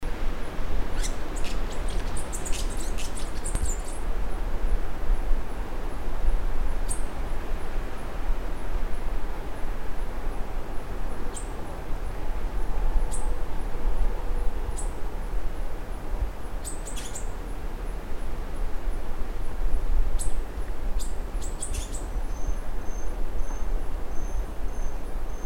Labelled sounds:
Scarlet-thighed Dacnis (Dacnis venusta)
- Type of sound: song
- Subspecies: venusta
- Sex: female
- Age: juvenile
- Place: Altos del Torreón, Altos de Cerro Azul, Panama
- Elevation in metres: 800
- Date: 2015-03-30 16:00
- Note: Bird in female plumage calling from a high perch at forest edge